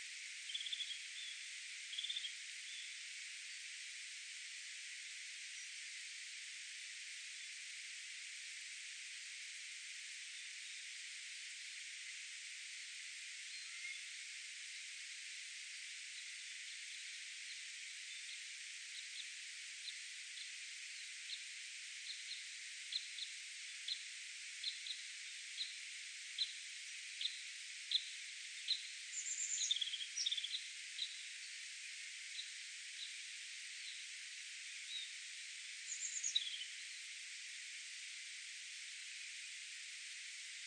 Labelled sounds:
European Crested Tit (Lophophanes cristatus)
- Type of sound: call